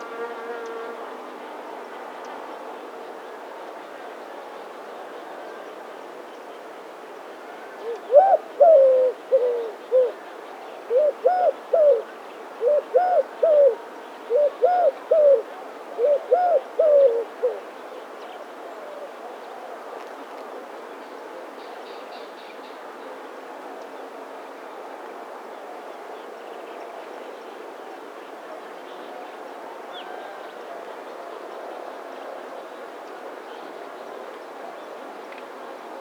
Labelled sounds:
Burmese Collared Dove (Streptopelia xanthocycla)
- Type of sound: song